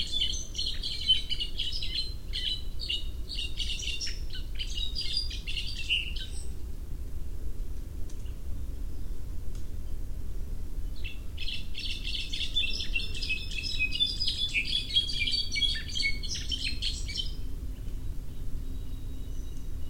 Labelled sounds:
Brown-backed Solitaire (Myadestes occidentalis)
- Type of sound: song